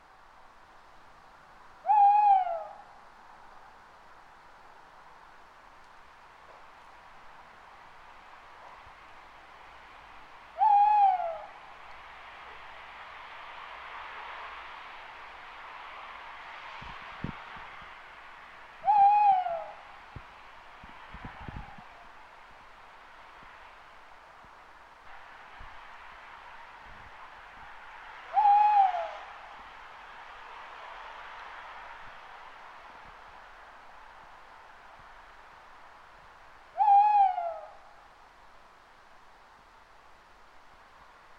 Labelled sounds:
Tawny Owl (Strix aluco)
- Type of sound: call, song
- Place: Kreuzigungsgruppe (near Neuburg an der Donau), Oberbayern, Bayern, Germany
- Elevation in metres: 420
- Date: 2018-12-27 20:30
- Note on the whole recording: - countersong, hardly noticeable